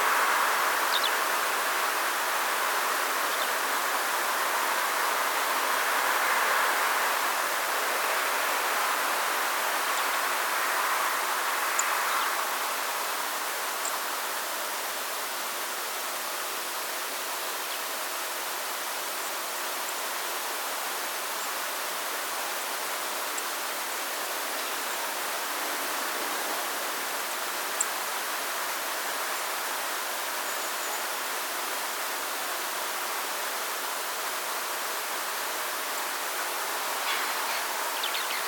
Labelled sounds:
Eurasian Skylark (Alauda arvensis)
- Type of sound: nocturnal flight call